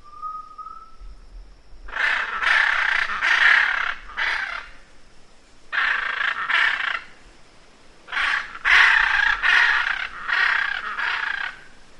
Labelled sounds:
Hyacinth Macaw (Anodorhynchus hyacinthinus)
- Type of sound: call